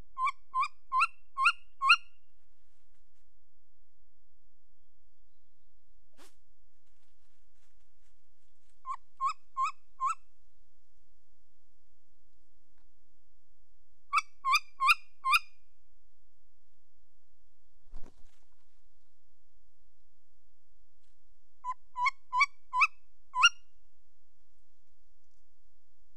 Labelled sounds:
Tawny Owl (Strix aluco)
- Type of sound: call